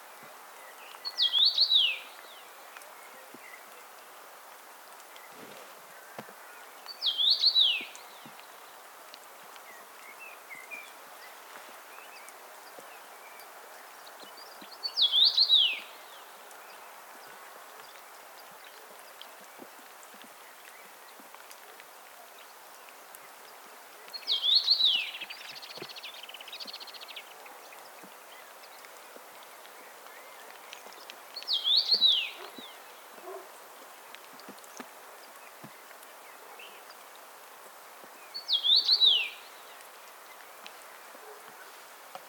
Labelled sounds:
Common Rosefinch (Carpodacus erythrinus)
- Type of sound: song
- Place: Stepantsminda, Mtskheta-Mtianeti, Georgia
- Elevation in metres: 1900
- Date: 2023-05-14 14:00